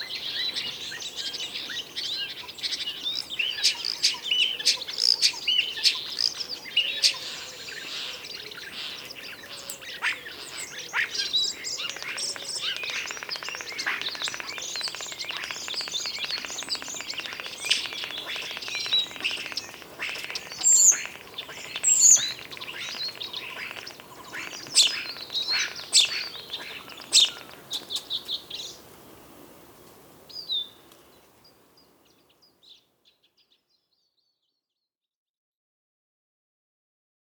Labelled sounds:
Common Starling (Sturnus vulgaris)